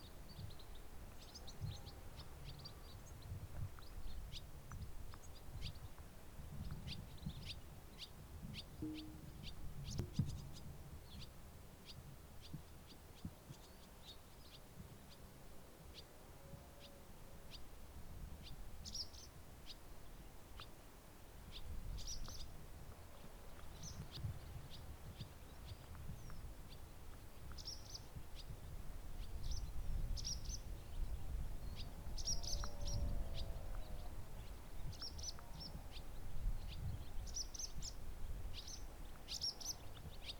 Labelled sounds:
Barn Swallow (Hirundo rustica)